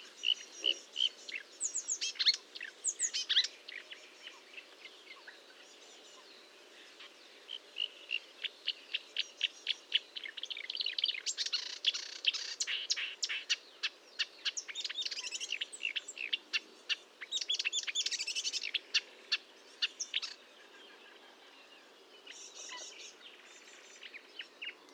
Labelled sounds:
Marsh Warbler (Acrocephalus palustris)
- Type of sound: song